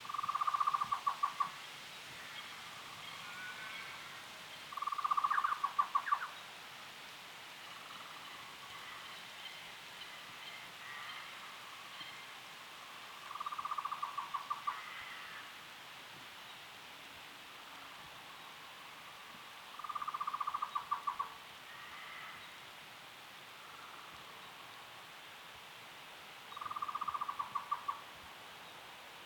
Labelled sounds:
Yellow-throated Honeyeater (Nesoptilotis flavicollis)
- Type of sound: call
- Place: Peter Murrell Conservation Area, Tas, Australia
- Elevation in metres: 60
- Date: 2017-08-18 10:45
- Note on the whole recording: Several birds calling from different locations. Quiet trilling calls to begin with before louder calls start